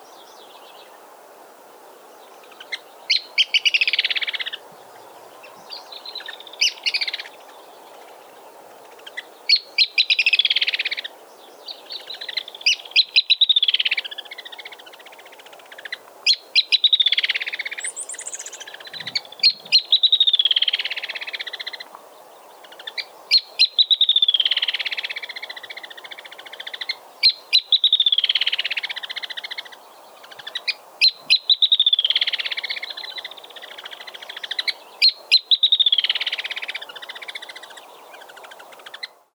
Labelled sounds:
Creamy-crested Spinetail (Cranioleuca albicapilla)
- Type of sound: song